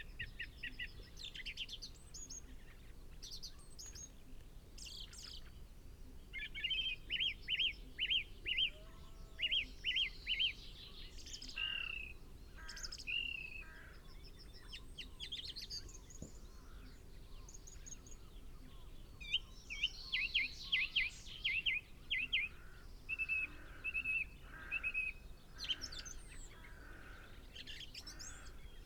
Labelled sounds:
Song Thrush (Turdus philomelos)
- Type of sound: song